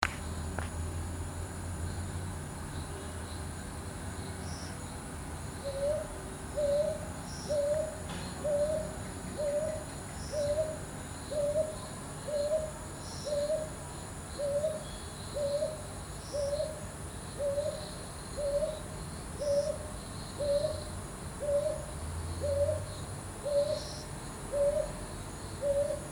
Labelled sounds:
Brown Hawk-Owl (Ninox scutulata)
- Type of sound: call
- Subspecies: hirsuta
- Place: Wanaguru Mawatha, Hokandara North, Hokandara, Colombo District, Western Province., Sri Lanka
- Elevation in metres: 30
- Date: 2015-10-11 20:30